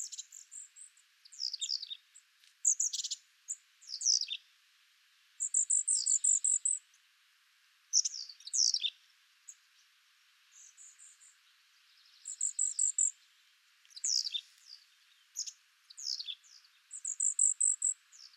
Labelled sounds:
Mexican Chickadee (Poecile sclateri)